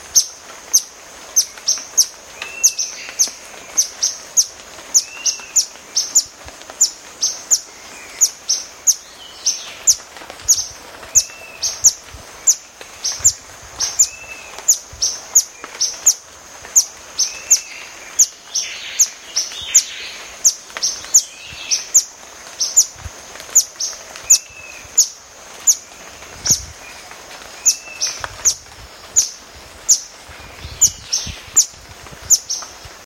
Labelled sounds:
Crowned Woodnymph (Thalurania colombica)
- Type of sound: call